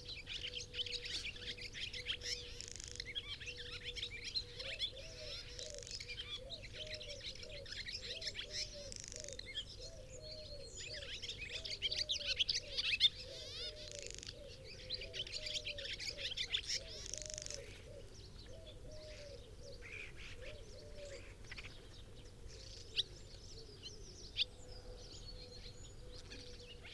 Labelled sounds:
Barn Swallow (Hirundo rustica)
- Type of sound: song